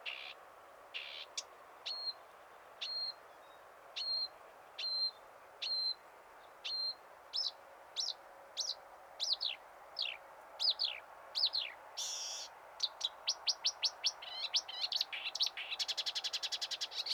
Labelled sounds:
Marsh Warbler (Acrocephalus palustris)
- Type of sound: song